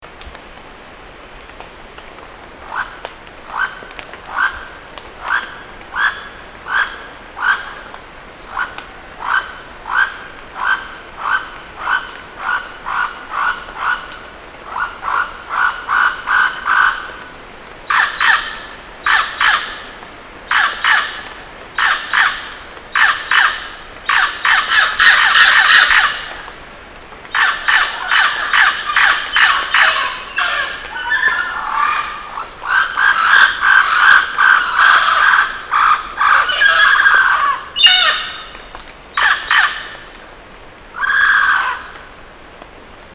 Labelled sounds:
Southern Mealy Amazon (Amazona farinosa)
- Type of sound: call
- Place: Novo Repartimento, Pará, Brazil
- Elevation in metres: 90
- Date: 2015-01-17 07:00